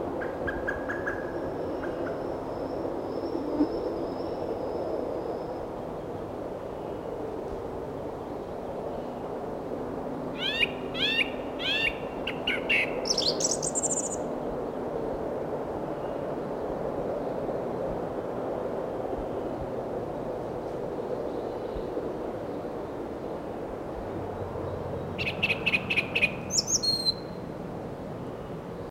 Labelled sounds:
Song Thrush (Turdus philomelos)
- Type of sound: song